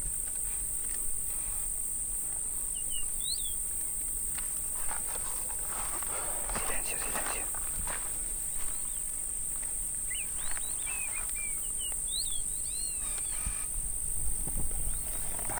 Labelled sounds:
Ibera Seedeater (Sporophila digiacomoi)
- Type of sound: song